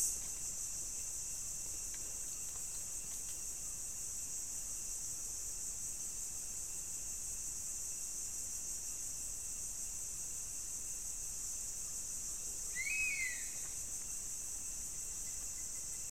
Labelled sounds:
Cassin's Hawk-Eagle (Aquila africana)